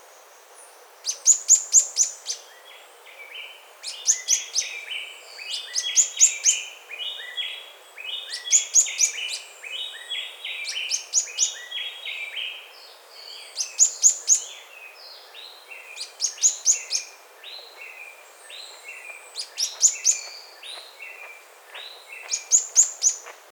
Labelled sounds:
Streaked Xenops (Xenops rutilans)
- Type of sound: song